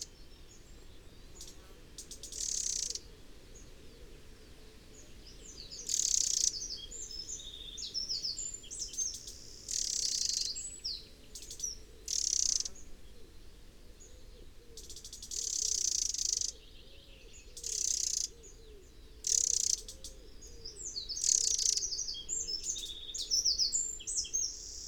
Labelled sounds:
Eurasian Wren (Troglodytes troglodytes)
- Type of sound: call